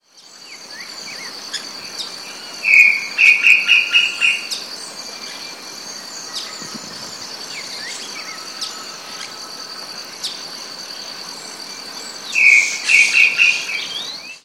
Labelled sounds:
Brown Tinamou (Crypturellus obsoletus)
- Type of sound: song
- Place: Hotel Donati, Itatiaia NP, Rio de Janeiro state, Brazil
- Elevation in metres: 950
- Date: 2014-01-11 07:00
- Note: Bird singing in teh forest. (birding with Bruno Lima)